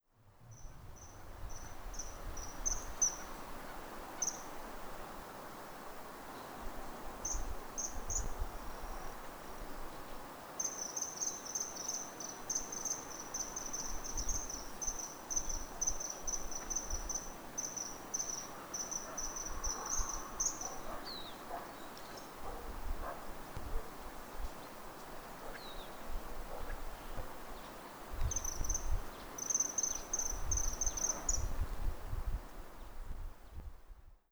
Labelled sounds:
Common Kingfisher (Alcedo atthis)
- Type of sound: alarm call, call
- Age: adult
- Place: Foce del Salinello, TE, Italy
- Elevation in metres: 0
- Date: 2019-11-12 14:00
- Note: Two birds chasing each other along the river bank